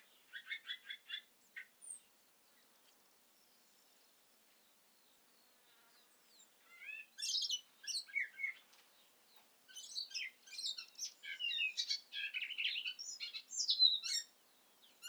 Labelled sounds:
Icterine Warbler (Hippolais icterina)
- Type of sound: song